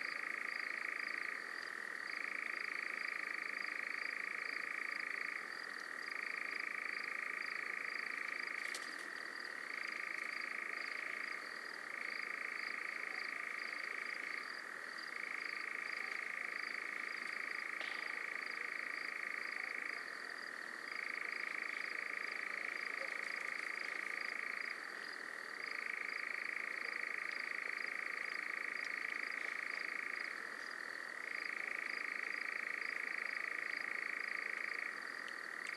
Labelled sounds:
European Nightjar (Caprimulgus europaeus)